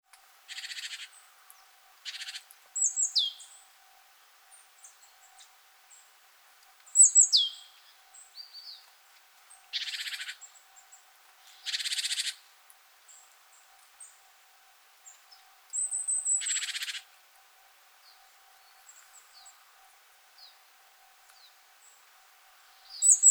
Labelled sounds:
Great Tit (Parus major)
- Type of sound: alarm call, call
- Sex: male
- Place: Gmina Iłowo-Osada (near Iłowo-Osada), Działdowo County, Warmian-Masurian Voivodeship, Poland
- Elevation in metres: 160
- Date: 2016-12-16 10:00